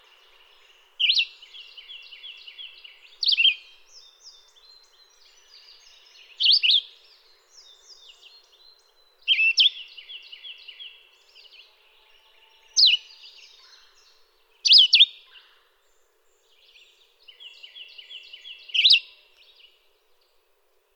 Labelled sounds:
Red-eyed Vireo (Vireo olivaceus)
- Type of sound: song
- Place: Sewanee, Franklin County, Tennessee, United States
- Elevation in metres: 580
- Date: 2007-05-08 07:02